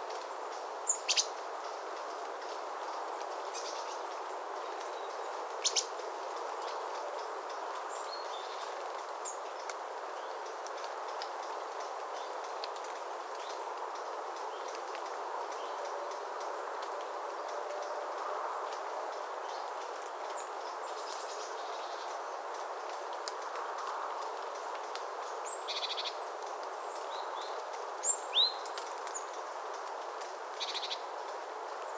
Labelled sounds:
Great Tit (Parus major)
- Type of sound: call